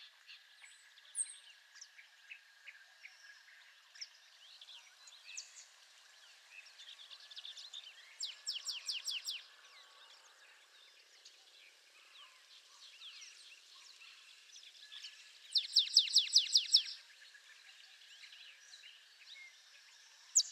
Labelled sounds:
Canyon Towhee (Melozone fusca)
- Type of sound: song